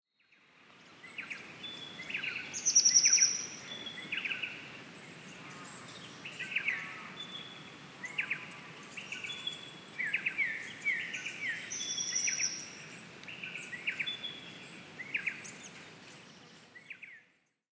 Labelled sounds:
Red-browed Treecreeper (Climacteris erythrops)
- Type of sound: song
- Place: Mummel Gulf National Park, New South Wales, Australia
- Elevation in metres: 1200
- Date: 2020-06-25 08:30